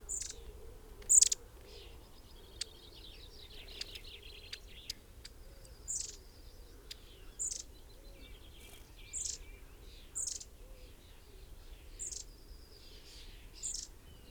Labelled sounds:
Long-tailed Tit (Aegithalos caudatus)
- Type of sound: call
- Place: Ryedale District (near Helperthorpe), North Yorkshire, England, United Kingdom
- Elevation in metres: 80
- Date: 2016-05-27 05:18
- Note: Long-tailed tit calls ... not filtered ... parabolic ... background noise ... birds close to nest